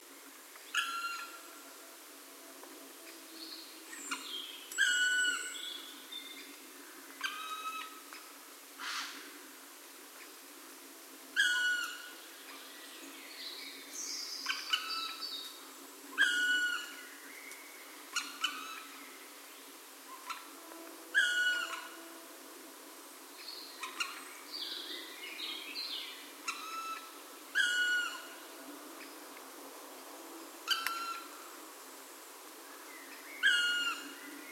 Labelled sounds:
Black Woodpecker (Dryocopus martius)
- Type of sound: call
- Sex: female
- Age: juvenile
- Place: Quinçay, Vienne, Poitou-Charentes, France
- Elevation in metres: 150
- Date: 2014-06-23 18:30
- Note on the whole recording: A "calling lesson" (?) between a female and its young. Both are perched and they are near one of the other one. The young seems very attentive to the calls uttered by its mother and tries to imitate them. (forest edge)